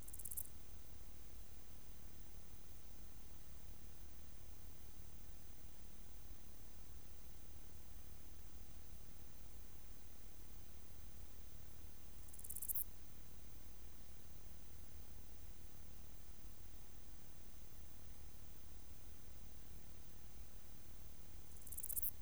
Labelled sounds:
Zapatero's Saddle Bush-cricket (Albarracinia zapaterii)
- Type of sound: calling song